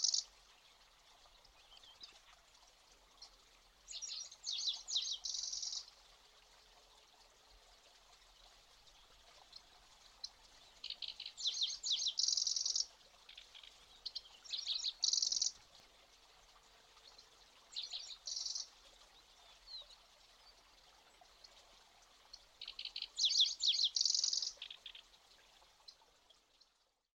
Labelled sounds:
Pallas's Grasshopper Warbler (Helopsaltes certhiola)
- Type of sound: subsong